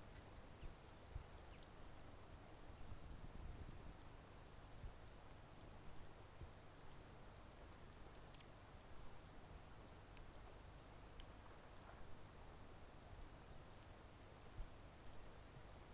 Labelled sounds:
Goldcrest (Regulus regulus)